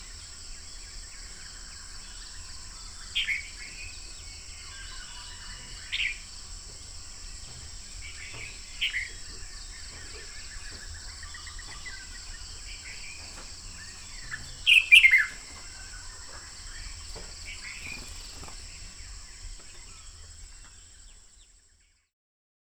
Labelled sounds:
Red-whiskered Bulbul (Pycnonotus jocosus)
- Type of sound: song